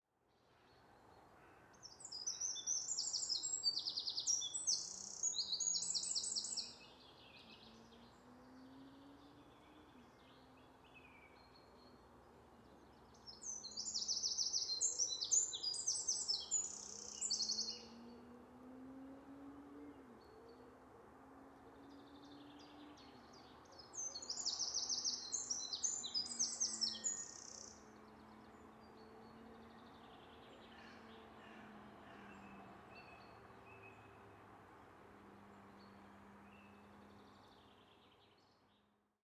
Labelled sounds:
Eurasian Wren (Troglodytes troglodytes)
- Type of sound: song
- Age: adult
- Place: Chouzé-sur-Loire, Indre-et-Loire, Centre-Val de Loire, France
- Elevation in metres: 40
- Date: 2022-07-01 07:00